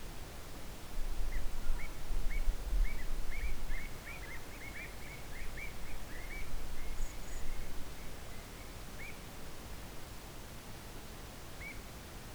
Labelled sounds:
Pied Avocet (Recurvirostra avosetta)
- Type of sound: nocturnal flight call
- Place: Drachten, Smallingerland, Friesland, Netherlands
- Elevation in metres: 0
- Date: 2024-03-04 23:30